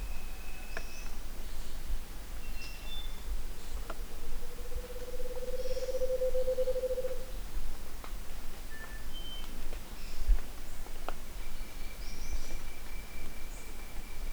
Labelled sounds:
Scaled Antpitta (Grallaria guatimalensis)
- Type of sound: song
- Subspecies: regulus
- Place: Distrito Metropolitano de Quito, Pichincha, Parroquia Nanegalito, Nueva Granada, Hacienda Los Yumbos, Ecuador
- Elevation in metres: 1600
- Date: 2023-11-11 07:24